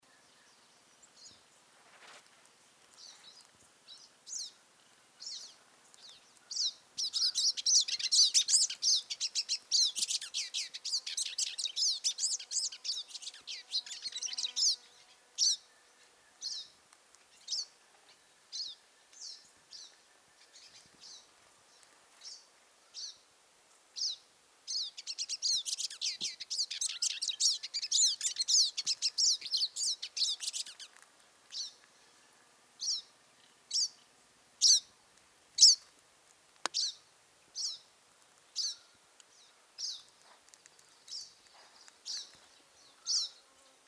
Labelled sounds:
Pine Siskin (Spinus pinus)
- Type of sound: call, flight song
- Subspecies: macropterus
- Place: La Corona Arriba, Sierra San Pedro Martir, Baja California, Mexico
- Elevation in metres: 2400
- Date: 2006-05-11
- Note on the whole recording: both songs given completely in flight, calls in flight in combined second cut